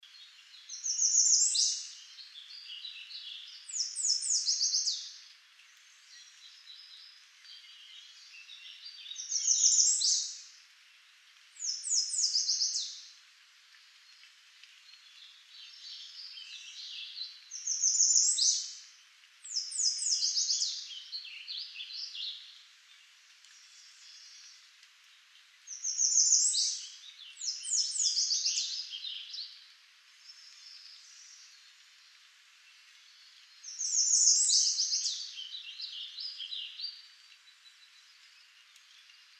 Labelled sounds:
American Redstart (Setophaga ruticilla)
- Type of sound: song
- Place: 10 km N of Stewart, British Columbia, Canada
- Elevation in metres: 80
- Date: 2014-06-24 05:53
- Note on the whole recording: nice comparison with Yellow Warbler